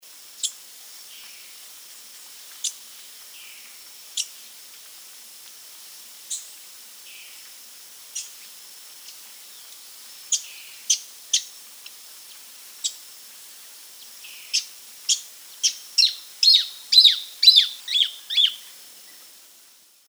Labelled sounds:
Orange-eyed Thornbird (Phacellodomus erythrophthalmus)
- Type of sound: call, song
- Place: Ubatuba, SP. Folha Seca, Brazil
- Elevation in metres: 30
- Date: 1997-03-29 08:25
- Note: Humid forest on the lower slopes of the Serra do Mar. In low bushes in a clearing